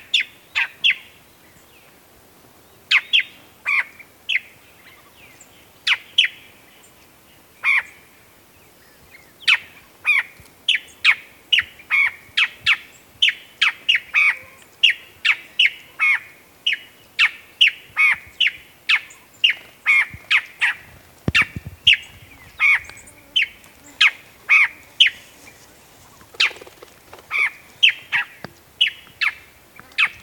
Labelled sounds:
Yellow-tailed Oriole (Icterus mesomelas)
- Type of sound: song